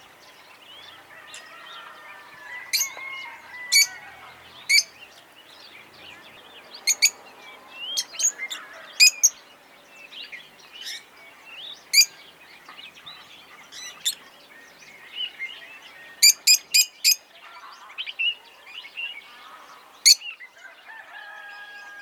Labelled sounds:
Rosy-faced Lovebird (Agapornis roseicollis)
- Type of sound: call